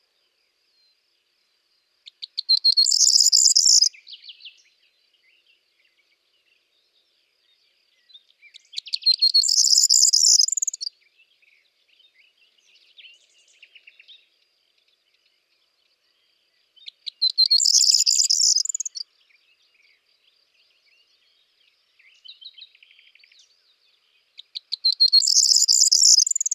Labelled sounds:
Corn Bunting (Emberiza calandra)
- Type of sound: song